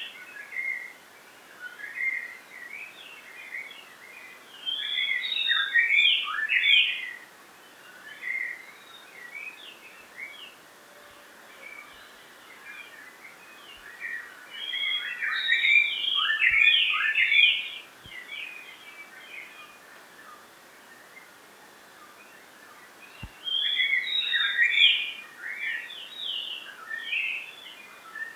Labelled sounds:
White-browed Robin-Chat (Cossypha heuglini)
- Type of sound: call